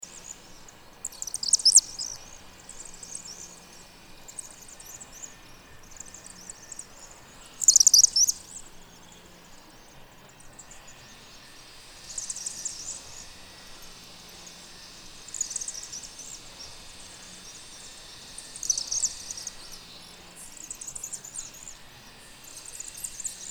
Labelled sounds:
Vaux's Swift (Chaetura vauxi)
- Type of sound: call
- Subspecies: vauxi
- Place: United States Monroe, Snohomish Co., Washington, United States
- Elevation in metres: 20
- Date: 2012-09-14 19:30